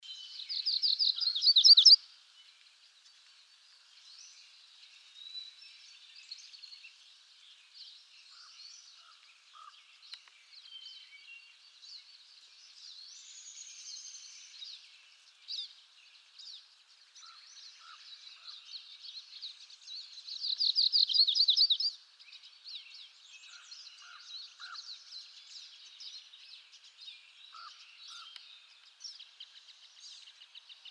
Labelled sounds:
Audubon's Warbler (Setophaga auduboni)
- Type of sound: song
- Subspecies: auduboni
- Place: Lower Penstemon CG, South Hills, Idaho, United States
- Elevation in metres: 2000
- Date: 2018-06-14 05:44